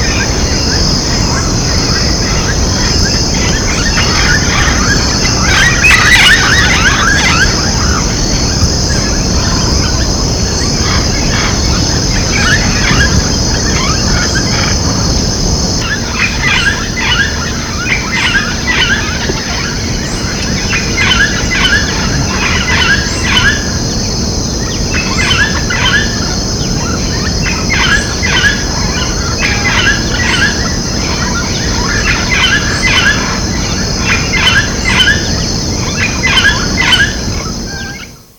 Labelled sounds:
Red-tailed Amazon (Amazona brasiliensis)
- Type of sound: song